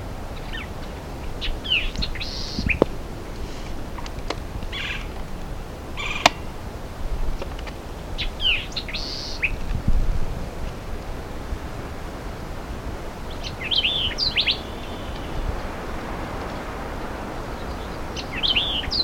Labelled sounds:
White-eyed Vireo (Vireo griseus)
- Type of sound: song